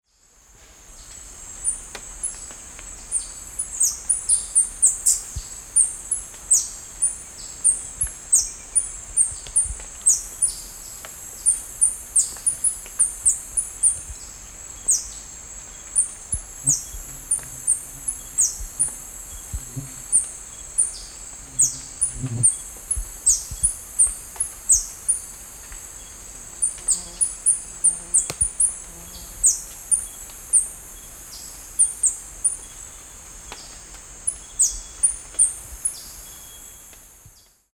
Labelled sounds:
Tooth-billed Hummingbird (Androdon aequatorialis)
- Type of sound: song
- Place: Esmeraldas: Playa de Oro, village and vicinity, Río Santiago, Ecuador
- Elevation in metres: 150
- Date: 1997-04-30